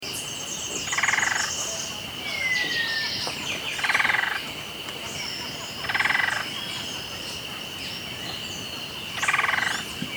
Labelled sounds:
Slaty Spinetail (Synallaxis brachyura)
- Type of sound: song
- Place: RNA Arrierito Antioqueño, Anorí, Antioquia, Colombia
- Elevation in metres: 1800
- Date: 2014-03-05 08:30